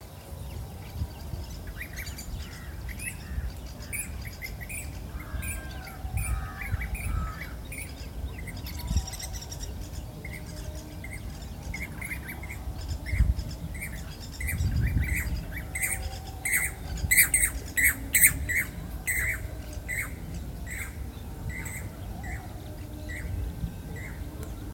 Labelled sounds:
Jacobin Cuckoo (Clamator jacobinus)
- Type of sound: flight call, song, courtship call?
- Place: Thailavaram, Kanchipuram, Tamil Nadu, India
- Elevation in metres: 50
- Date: 2018-08-11 10:30